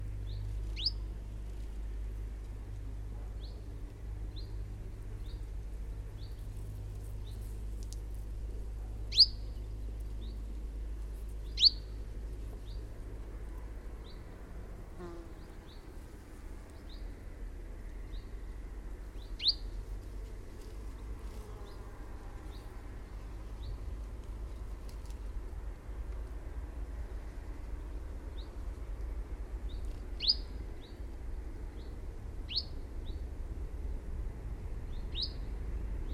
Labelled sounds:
Canary Islands Chiffchaff (Phylloscopus canariensis)
- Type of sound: call
- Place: Vilaflor, Santa Cruz de Tenerife, Canarias, Spain
- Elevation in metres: 1400
- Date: 2018-11-18 15:22
- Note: SNR 50dB(ISO/ITU)